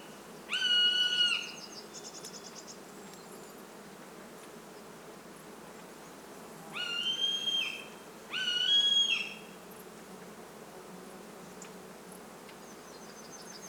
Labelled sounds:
Common Buzzard (Buteo buteo)
- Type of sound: begging call